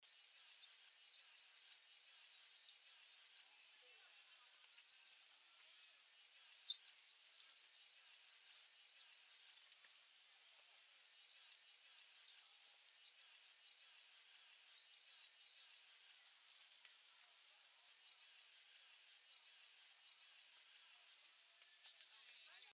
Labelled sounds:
Coal Tit (Periparus ater)
- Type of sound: song
- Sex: male
- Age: adult
- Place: Huangshan City, Anhui, China
- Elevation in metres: 1200
- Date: 2012-06-29 09:19
- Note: BY SONY PCM-50